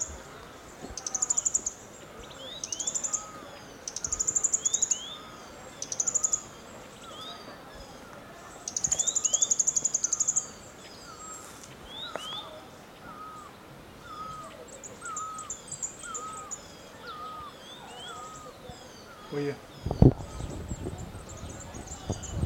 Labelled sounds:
Fire-breasted Flowerpecker (Dicaeum ignipectus)
- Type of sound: song